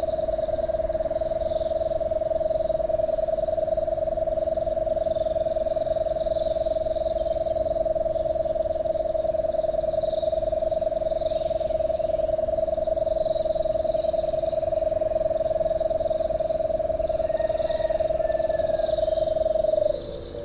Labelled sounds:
Lesser Nighthawk (Chordeiles acutipennis)
- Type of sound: song